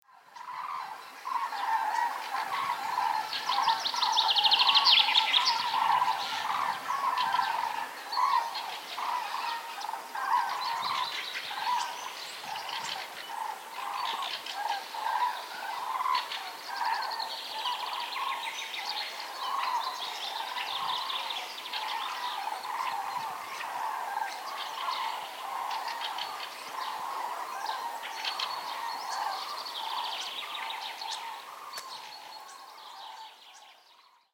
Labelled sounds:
Common Crane (Grus grus)
- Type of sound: flight call
- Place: Haeska, Matsalu National Park, Estonia
- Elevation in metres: 10
- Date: 2016-04-15 19:23